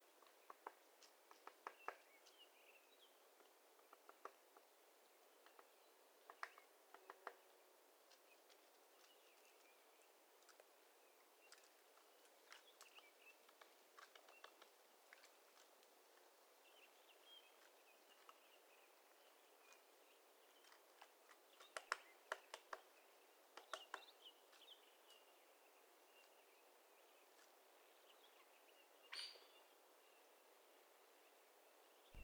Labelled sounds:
Hairy Woodpecker (Leuconotopicus villosus)
- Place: Dry Canyon, Cache Co., UT, United States
- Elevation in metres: 2130
- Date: 2011-10-23 13:00
- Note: Foraging on snag about 8' from me. This is the same bird recorded in XC94896